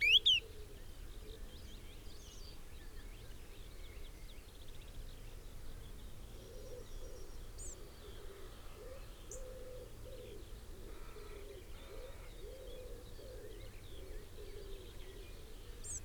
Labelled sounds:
Willow Warbler (Phylloscopus trochilus)